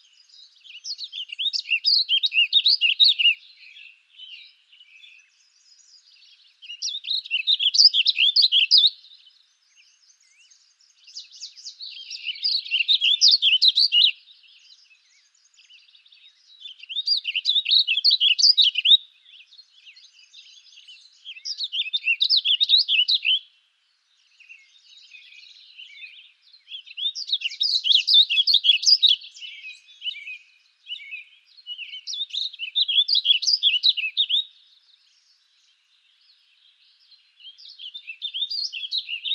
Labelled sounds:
Warbling Vireo (Vireo gilvus)
- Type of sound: song